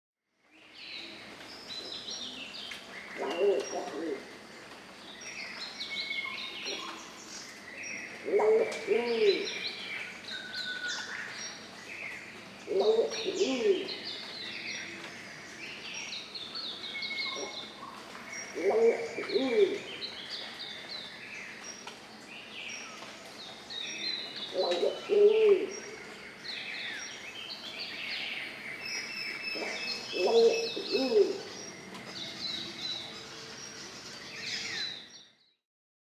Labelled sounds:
Wompoo Fruit Dove (Ptilinopus magnificus)
- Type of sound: call, song
- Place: Julatten, Mareeba Shire, Queensland, Australia
- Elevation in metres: 440
- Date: 2020-01-14 08:00